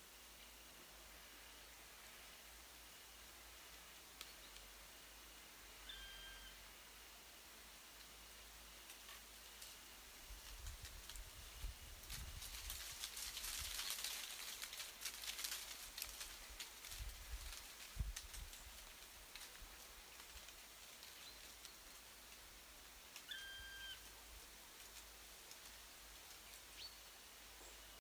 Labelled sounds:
Black Woodpecker (Dryocopus martius)
- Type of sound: call
- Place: Valbone, Rrethi i Tropojës, Qarku i Kukësit, Albania
- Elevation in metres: 1500
- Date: 2017-10-22 14:00